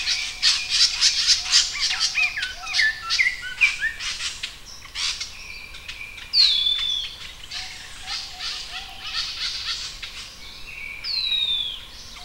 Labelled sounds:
Red-throated Ant Tanager (Habia fuscicauda)